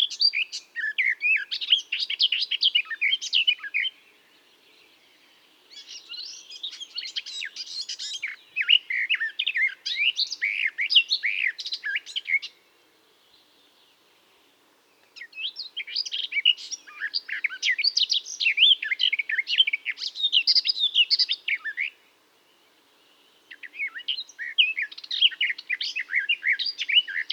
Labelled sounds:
Garden Warbler (Sylvia borin)
- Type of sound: song